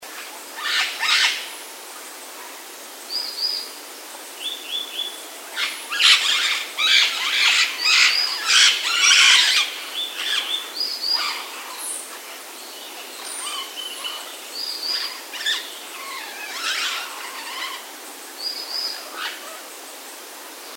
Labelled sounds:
White-capped Parrot (Pionus seniloides)
- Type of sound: call
- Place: Tandayapa Bird Lodge, Tandayapa Valley, Pichincha, Ecuador
- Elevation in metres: 1930
- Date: 2000-12-09 07:00
- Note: Perched. Calls from a small flock